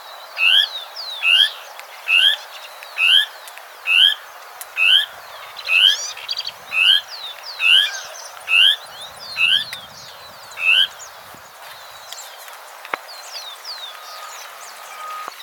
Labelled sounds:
Dusky Tapaculo (Scytalopus fuscus)
- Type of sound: call